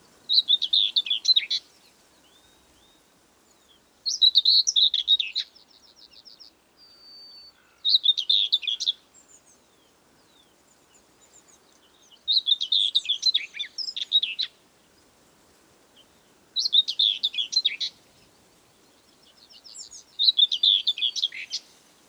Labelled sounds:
Common Whitethroat (Curruca communis)
- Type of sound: song